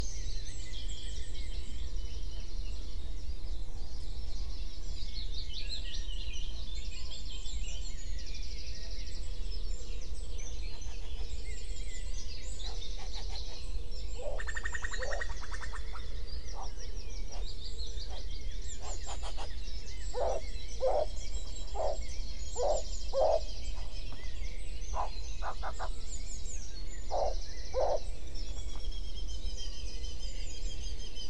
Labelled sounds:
Common Cuckoo (Cuculus canorus)
- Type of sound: call, song
- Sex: female, male
- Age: adult
- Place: Bishops Wood, near Chipnall, Shropshire/Staffordshire, England, United Kingdom
- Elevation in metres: 140
- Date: 2021-06-04 05:30
- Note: Male-female interaction with three different call variants by male with female song